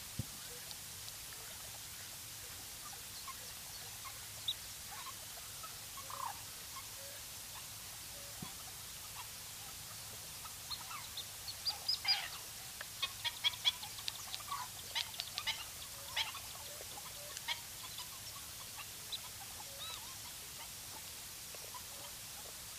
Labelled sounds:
Black-winged Stilt (Himantopus himantopus)
- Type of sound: call